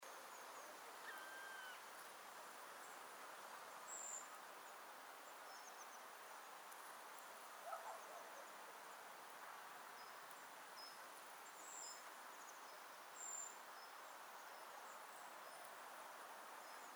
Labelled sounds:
Eurasian Treecreeper (Certhia familiaris)
- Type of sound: call
- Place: Poznań, Poznań, Wielkopolskie, Poland
- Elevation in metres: 60
- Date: 2022-09-12 18:00